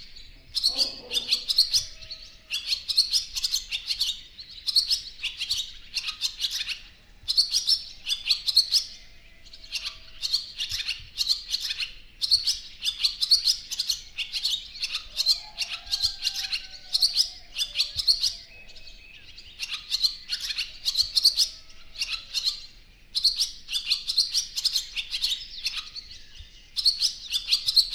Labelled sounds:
Barn Swallow (Hirundo rustica)
- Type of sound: song